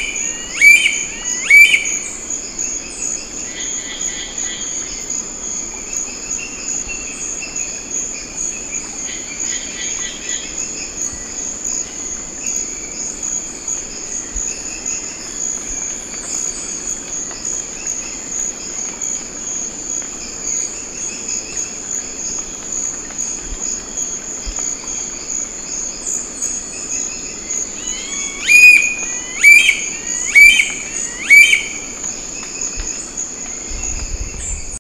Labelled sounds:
Uniform Woodcreeper (Hylexetastes uniformis)
- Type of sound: song